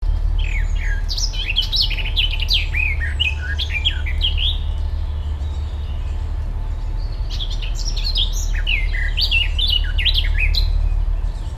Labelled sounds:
Garden Warbler (Sylvia borin)
- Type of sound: song
- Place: Świnoujście, Western Pomerania, Poland
- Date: 2012-06-05 8:15